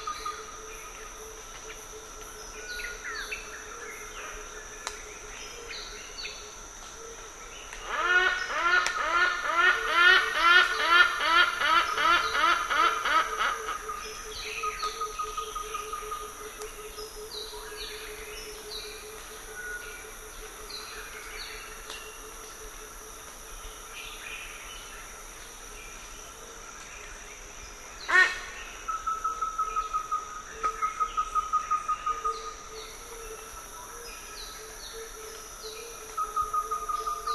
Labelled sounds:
Black-and-white-casqued Hornbill (Bycanistes subcylindricus)
- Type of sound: call